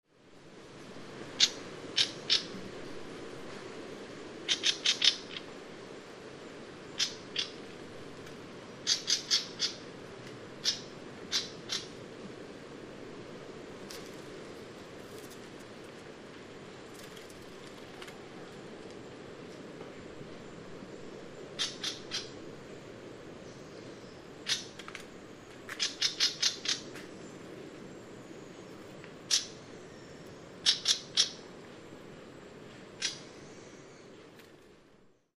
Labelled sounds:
Rarotonga Monarch (Pomarea dimidiata)
- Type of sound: call
- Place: Tengatangi, Atiu, Cook Islands, New Zealand
- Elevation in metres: 20
- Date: 2012-07-30 14:11